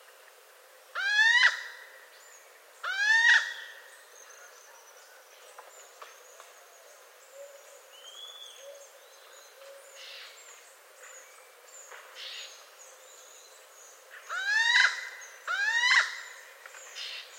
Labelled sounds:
White-necked Crow (Corvus leucognaphalus)
- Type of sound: call
- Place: Rabo de Gato, Independencia, Dominican Republic
- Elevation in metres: 400
- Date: 2016-03-15 08:00